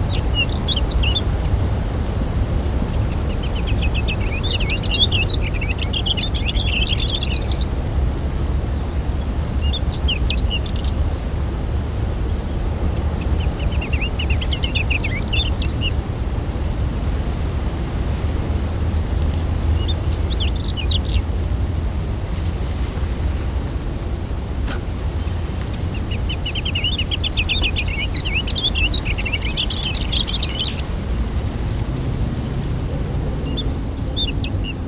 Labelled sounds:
Booted Warbler (Iduna caligata)
- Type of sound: song